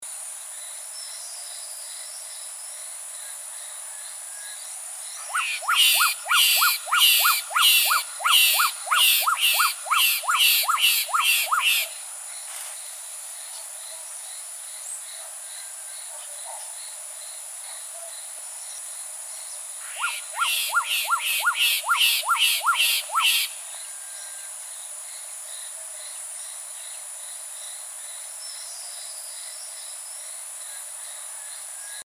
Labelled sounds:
Black-capped Donacobius (Donacobius atricapilla)
- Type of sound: dueto
- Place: Finca San Jorge, Morelia/Caquetá, Colombia
- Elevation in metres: 240
- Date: 2020-04-17 15:00